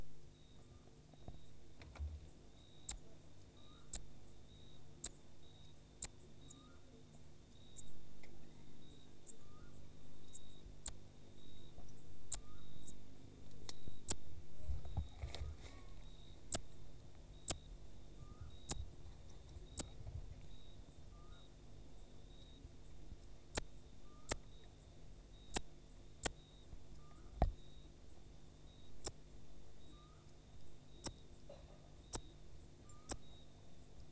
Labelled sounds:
Cyclades Marbled Bush-cricket (Eupholidoptera kykladica)
- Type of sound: calling song
- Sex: male
- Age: adult
- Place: Kikladhes: Andros, north of Vourkoti (24° 52' E, 37° 52' N), coll. K.-G. Heller, M. Volleth, location: loc_HEL03015, Greece
- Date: 2003-08-07
- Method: studio recording
- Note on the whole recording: original filename: EUKY0304.wav, in großem Droso-Plastikröhrchen